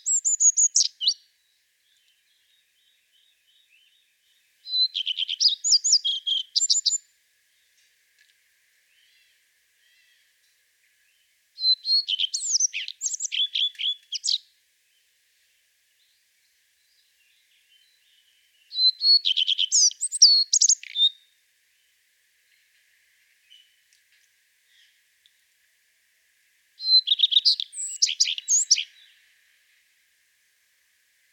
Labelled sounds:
Common Redstart (Phoenicurus phoenicurus)
- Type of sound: song